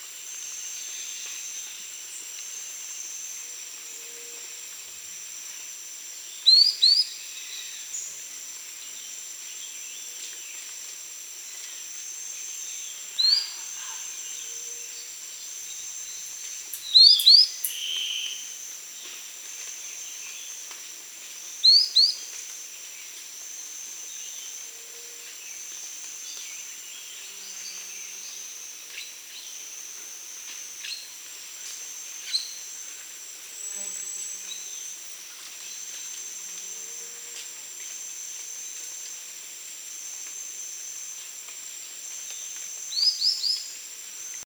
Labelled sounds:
White-lored Tyrannulet (Ornithion inerme)